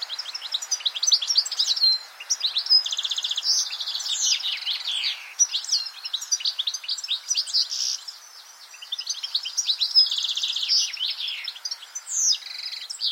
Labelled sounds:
European Goldfinch (Carduelis carduelis)
- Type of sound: song